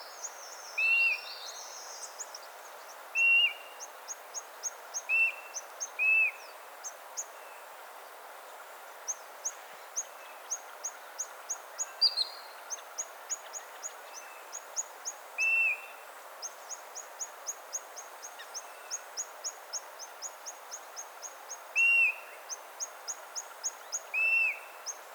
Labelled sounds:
Streak-throated Bush Tyrant (Myiotheretes striaticollis)
- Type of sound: call
- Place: El Palmar - arriba del Silencio, Corregimiento de Juntas, Ibagué, Tolima, Colombia
- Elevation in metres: 2600
- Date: 2020-08-16 08:00